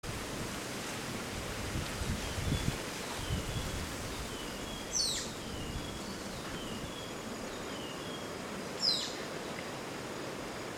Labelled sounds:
Social Flycatcher (Myiozetetes similis)
- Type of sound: call
- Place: La Fortuna, San Carlos, Provincia de Alajuela, Costa Rica
- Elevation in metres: 700
- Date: 2017-01-13 13:00